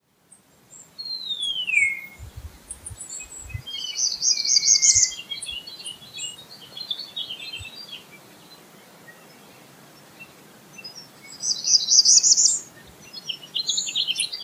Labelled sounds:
Northern Parula (Setophaga americana)
- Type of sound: song
- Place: Arcata, Humboldt County, California, United States
- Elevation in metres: 10
- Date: 2015-06-07 08:00
- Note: Sound clip extracted from iPhone video, edited to reduce strong noise and shorten the original 20-second gap between songs. The parula sings at 0:04 and 0:11. The habitat is mixed coastal coniferous/hardwood forest primarily consisting of Sitka Spruce, Tanoak, and Pacific Madrone. Riparian and chaparral habitat are nearby. The bird was singing from a spruce repeatedly, but not visible at that time, and was initially misidentified as a Black-throated Gray Warbler until the following week